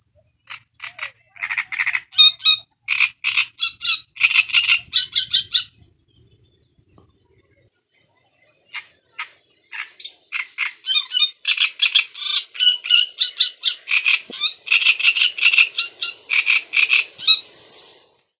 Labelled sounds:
Great Reed Warbler (Acrocephalus arundinaceus)
- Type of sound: song
- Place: Réserve Naturelle Du Haut Geer (near Geer), Liège, Wallonie, Belgium
- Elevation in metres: 130
- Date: 2020-05-27 10:30